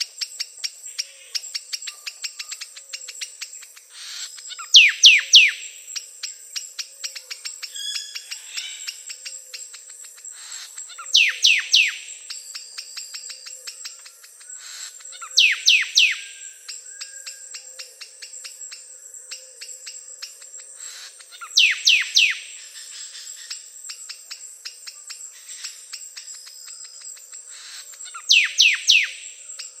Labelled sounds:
Sooty Thicket Fantail (Rhipidura threnothorax)
- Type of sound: song
- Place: Nimbokrang, Papua, Indonesia
- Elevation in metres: 70
- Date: 2017-09-20 09:00